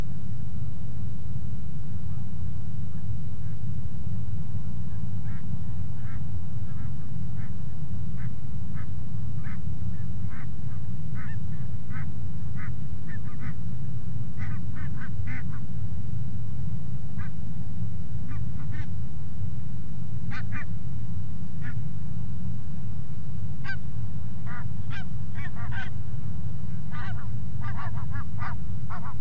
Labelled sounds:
Barnacle Goose (Branta leucopsis)
- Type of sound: flight call
- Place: Tory Island, County Donegal, County Donegal, Ireland
- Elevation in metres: 10
- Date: 2021-10-11 08:00